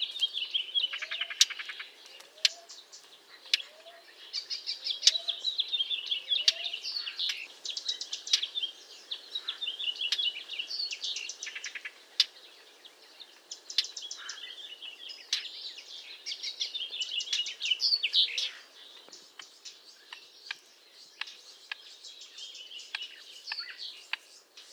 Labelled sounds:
Yellow-breasted Chat (Icteria virens)
- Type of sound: call